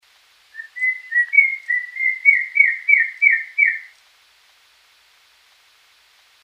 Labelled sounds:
White-browed Antpitta (Hylopezus ochroleucus)
- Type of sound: song
- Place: Boa Nova dry forest, Bahia, Brazil
- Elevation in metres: 950
- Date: 2011-08-04